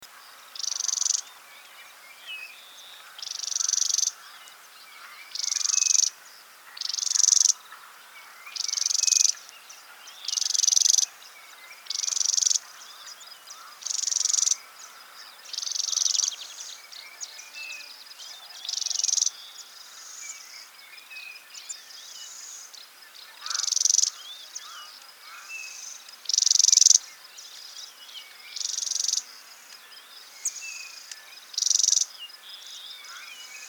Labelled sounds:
Winding Cisticola (Cisticola marginatus)
- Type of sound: song
- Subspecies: suahelicus
- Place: PDs Patch, W of Arusha, Arusha Region, Tanzania
- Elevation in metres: 1400
- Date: 2017-11-07 08:57